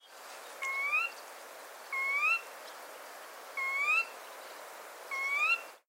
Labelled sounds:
Sora (Porzana carolina)
- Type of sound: call
- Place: Midway Beach, Pacific County, Washington, United States
- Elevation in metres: 0
- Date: 2017-07-01 11:30
- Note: Plaintive call from one individual. Recorded as I waded through deep, thickly vegetated, beach-marshland waters, trying in vain to find a fordable point to reach the other side of the marsh. Bird was approximately 8m from me. Didn't seem bothered at all by my presence, even though I couldn't see it most of the time, as it was calling off and on as it moved around in the marsh in front of me, and eventually fluttered right past me to a new spot, where it started calling again. It had sung a while before, but I wasn't anywhere near close enough to get a good recording of it at the time. Weather: cool (50 degrees F), cloudy, calm. Slight amplification, high pass filter applied to reduce noise